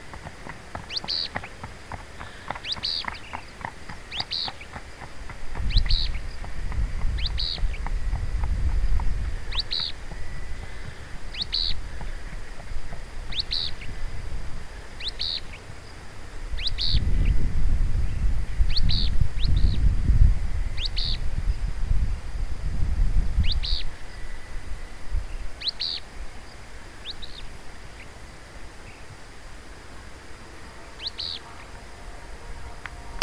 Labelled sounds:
Pale-breasted Spinetail (Synallaxis albescens)
- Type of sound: call
- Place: Juiz de Fora, Minas Gerais, Brazil
- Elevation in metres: 900
- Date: 2018-03-24 07:30